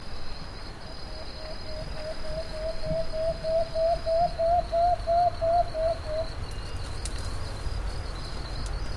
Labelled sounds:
Plain-backed Antpitta (Grallaria haplonota)
- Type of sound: song
- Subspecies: chaplinae
- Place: Puerto Minero, Cordillera del Cóndor (Zamora Chinchipe), Ecuador
- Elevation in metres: 1400
- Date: 2020-01-30 07:09